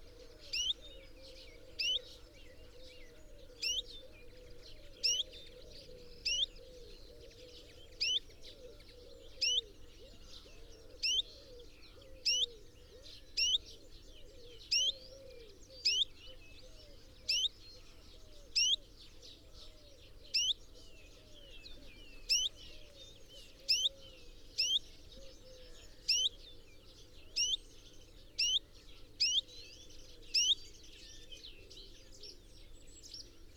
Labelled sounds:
Common Chiffchaff (Phylloscopus collybita)
- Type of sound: call